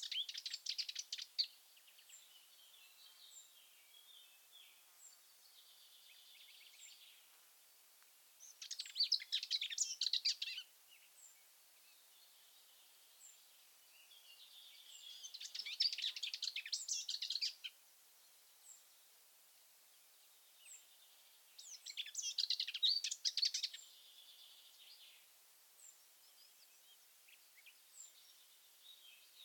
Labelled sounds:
Western Subalpine Warbler (Curruca iberiae)
- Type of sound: song